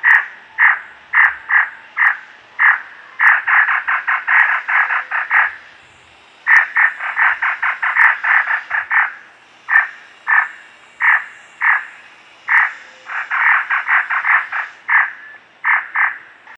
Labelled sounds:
Great Antshrike (Taraba major)
- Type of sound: alarm call